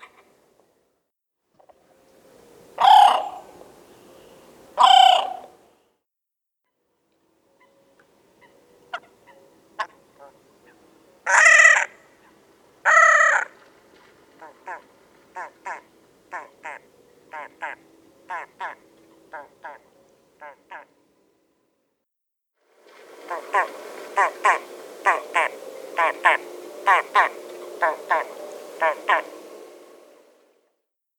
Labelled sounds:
Great Crested Grebe (Podiceps cristatus)
- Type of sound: call